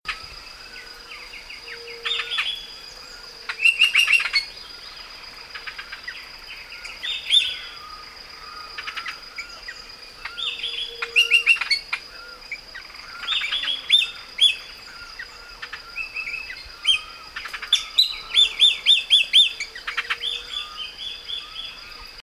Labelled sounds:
Velvet-fronted Grackle (Lampropsar tanagrinus)
- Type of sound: call, song
- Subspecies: boliviensis
- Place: Mamore, Departamento del Beni, Bolivia
- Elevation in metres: 150
- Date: 2019-04-07 06:47